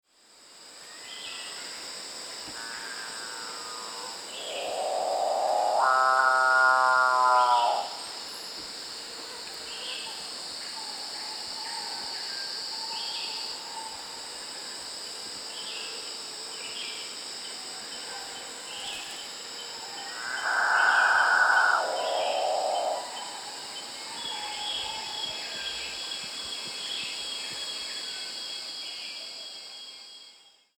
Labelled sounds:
Capuchinbird (Perissocephalus tricolor)
- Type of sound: song
- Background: Chivi Vireo (Vireo chivi), spider monkey (Ateles paniscus)
- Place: Mont Itoupé, French Guiana
- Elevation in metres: 500
- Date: 2010-10-09